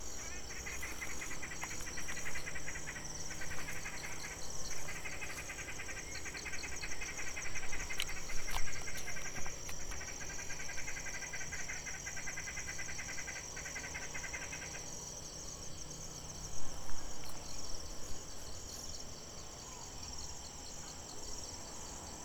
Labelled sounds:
Falkenstein's Greenbul (Chlorocichla falkensteini)
- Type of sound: alarm call, call
- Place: Yaoundé, valley between Emama and Febe village, Cameroon
- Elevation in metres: 800
- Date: 2023-09-09 18:30
- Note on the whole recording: No modification, only volume increase. Bird is just above understory. Calm late afternoon, close to the village in degraded forest. Possibly it is following me and giving an alarm, but greenbulls tend to cluster and make contact calls just before dusk